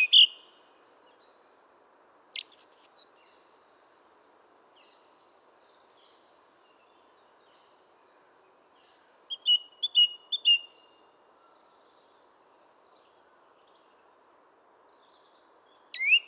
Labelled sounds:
Song Thrush (Turdus philomelos)
- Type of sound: song